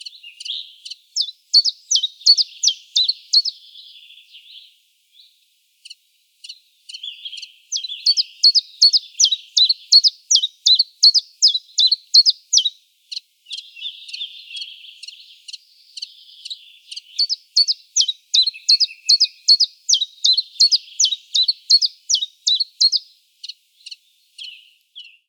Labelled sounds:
Common Chiffchaff (Phylloscopus collybita)
- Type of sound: song